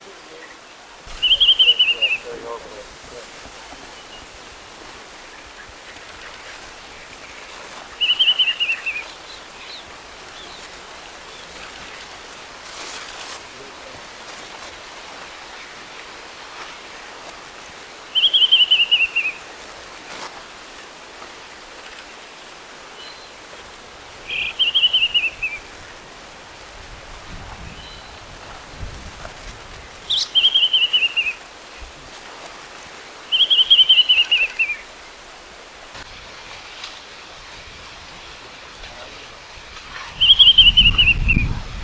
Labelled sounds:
Little Bronze Cuckoo (Chrysococcyx minutillus)
- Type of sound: song
- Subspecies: rufomerus
- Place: Leti Moa Lakor, Maluku Barat Daya, Maluku, Indonesia
- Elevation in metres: 90
- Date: 2014-10-14 14:00